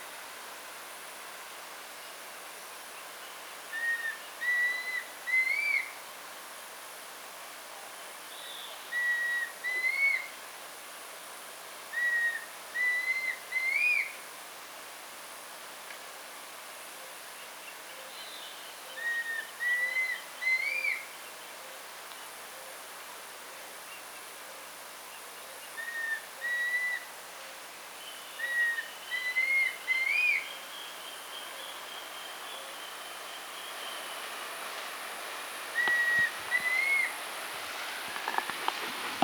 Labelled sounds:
Cinnamon Attila (Attila cinnamomeus)
- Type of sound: song